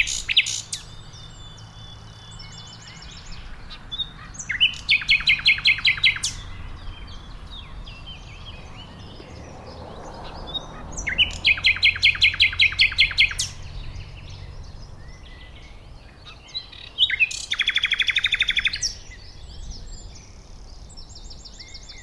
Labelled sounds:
Common Nightingale (Luscinia megarhynchos)
- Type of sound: song